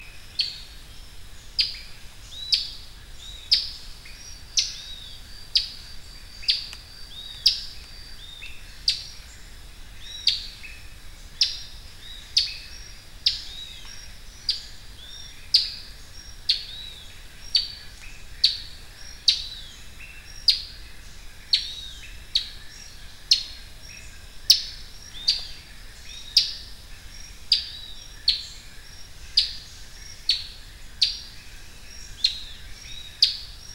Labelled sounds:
Kentucky Warbler (Geothlypis formosa)
- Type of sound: call
- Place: Bonampak, Chiapas, Mexico
- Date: 2003-04-10 17:30
- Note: ID certainty 100%. (Archiv. tape 165 side B track 7 seq. A)